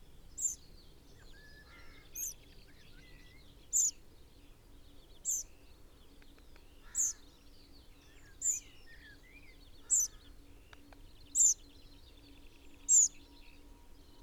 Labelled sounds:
Eurasian Wren (Troglodytes troglodytes)